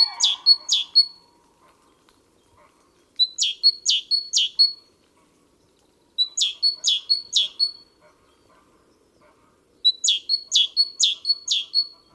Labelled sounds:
Great Tit (Parus major)
- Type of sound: song